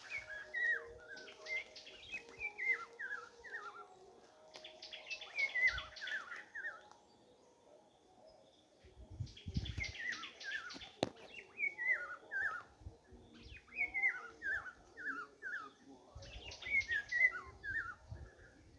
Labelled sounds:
Red-capped Robin-Chat (Cossypha natalensis)
- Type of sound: mimicry/imitation, song
- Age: adult
- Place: lake duluti, Arusha Region, Tanzania
- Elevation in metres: 1300
- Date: 2021-04-17 13:30